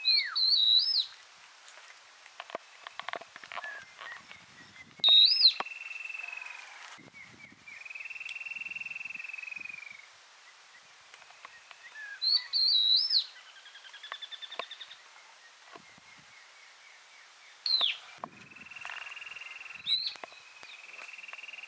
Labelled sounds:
Stripe-backed Antbird (Myrmorchilus strigilatus)
- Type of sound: call